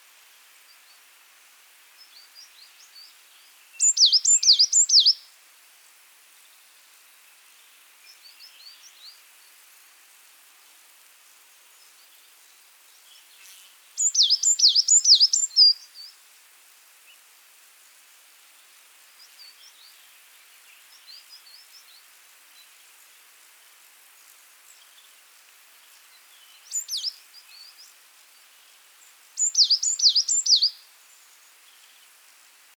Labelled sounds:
Coal Tit (Periparus ater)
- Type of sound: song